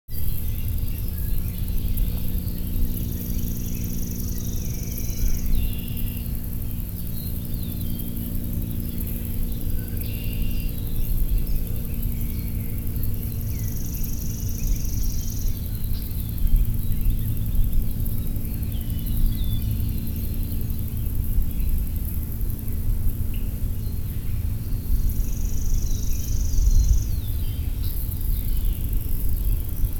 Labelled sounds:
Chipping Sparrow (Spizella passerina)
- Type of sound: song
- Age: adult
- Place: Milldale, Warren County, Virginia, United States
- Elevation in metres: 180
- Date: 2023-05-11 11:16